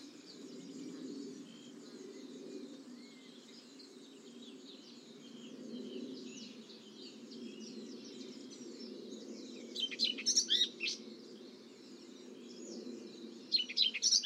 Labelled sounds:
Garden Warbler (Sylvia borin)
- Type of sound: song